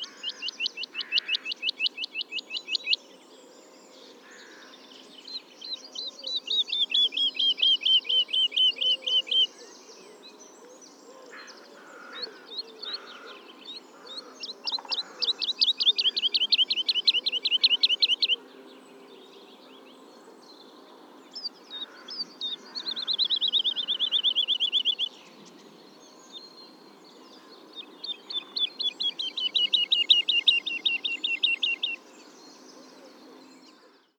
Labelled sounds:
Woodlark (Lullula arborea)
- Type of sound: song